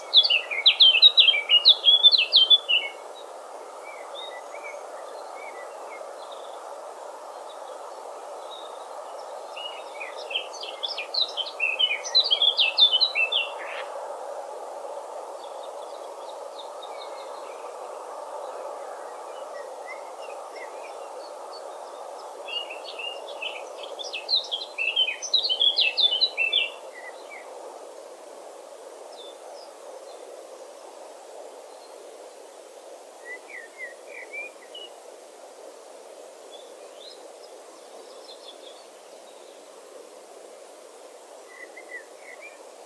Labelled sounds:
Eurasian Blackcap (Sylvia atricapilla)
- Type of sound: song